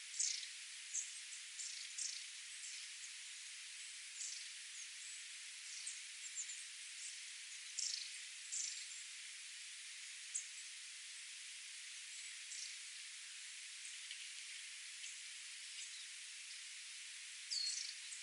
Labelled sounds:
Long-tailed Tit (Aegithalos caudatus)